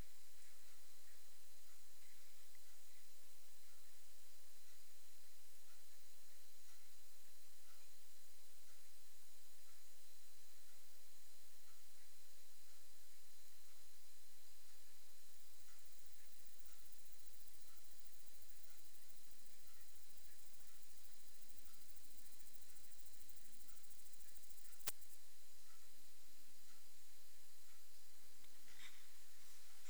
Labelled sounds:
Odontura glabricauda
- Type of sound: calling song